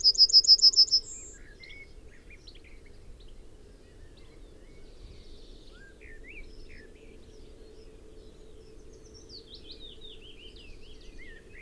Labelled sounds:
Yellowhammer (Emberiza citrinella)
- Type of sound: song
- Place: Ryedale District (near West Lutton), North Yorkshire, England, United Kingdom
- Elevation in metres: 100
- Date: 2018-06-06 05:34